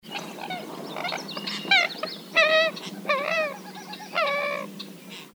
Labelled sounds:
Common Gallinule (Gallinula galeata)
- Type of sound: call
- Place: Baie-du-Febvre, Nicolet-Yamaska, Québec, Canada
- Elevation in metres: 10
- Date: 2017-06-10 07:19
- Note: Habitat: freshwater marsh